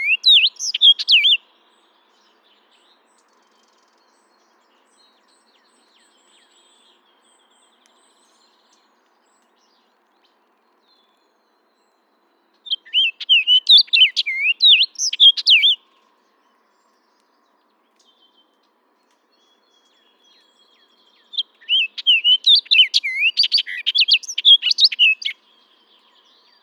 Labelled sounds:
Orchard Oriole (Icterus spurius)
- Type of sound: song